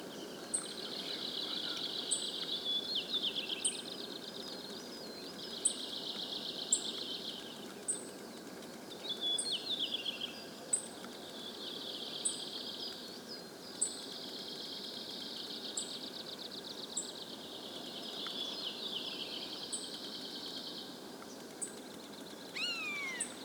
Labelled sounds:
Yellow-browed Bunting (Emberiza chrysophrys)
- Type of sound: call, flight call
- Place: Slyudyansky District, Irkutskaya oblast, Russian Federation
- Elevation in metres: 500
- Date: 2019-06-27 05:00